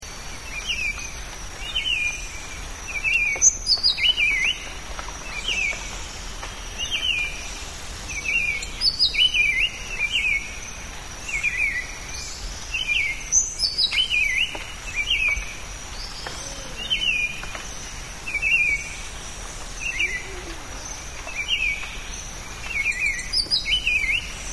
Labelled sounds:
Buff-throated Saltator (Saltator maximus)
- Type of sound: song
- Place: Km 6 on road to Warnes, Riberalta, Beni, Bolivia
- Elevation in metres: 135
- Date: 1994-03-29 7:00